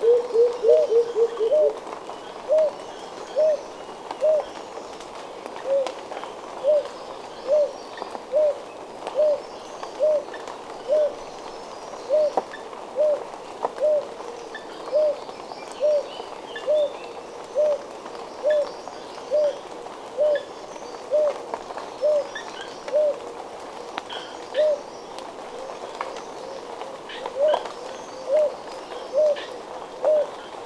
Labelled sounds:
Bronze Ground Dove (Pampusana beccarii)
- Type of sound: song